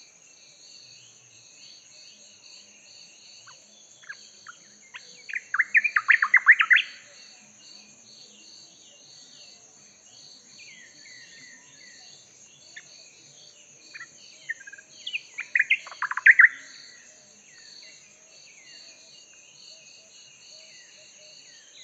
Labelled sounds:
Eastern Nicator (Nicator gularis)
- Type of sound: song